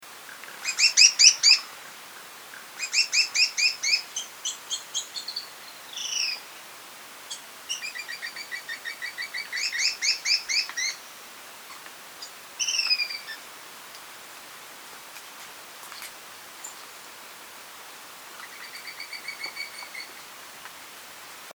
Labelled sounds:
Black-throated Tody-Tyrant (Hemitriccus granadensis)
- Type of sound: song
- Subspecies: pyrrhops
- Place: Tapichalaca NR, Zamora Chinchipe, Ecuador
- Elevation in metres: 2600
- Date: 2018-03-30